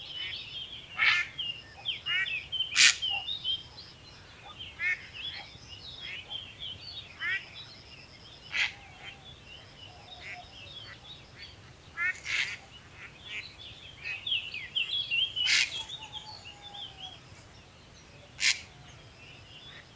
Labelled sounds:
Purple Heron (Ardea purpurea)
- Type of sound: flight call
- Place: Monte Redondo, Leiria, Leiria, Portugal
- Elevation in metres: 0
- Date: 2019-07-07 08:00